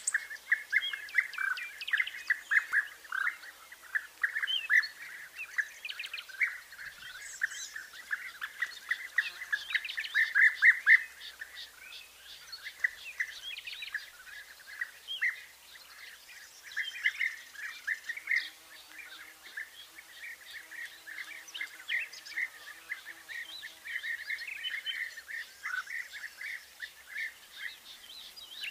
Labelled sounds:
European Bee-eater (Merops apiaster)